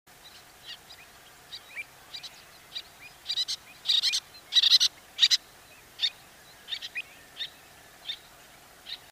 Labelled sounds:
Little Tern (Sternula albifrons)
- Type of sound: flight call
- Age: juvenile
- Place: salinas de bonanza, sanlúcar de barrameda, cádiz, andalucía, Spain
- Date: 2016-08-07